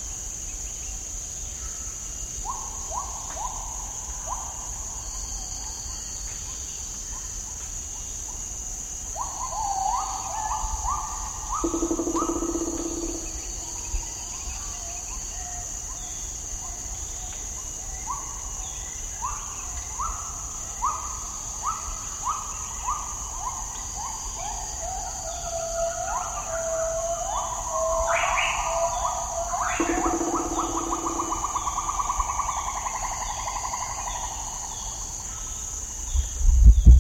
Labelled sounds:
White-bellied Woodpecker (Dryocopus javensis)
- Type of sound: drumroll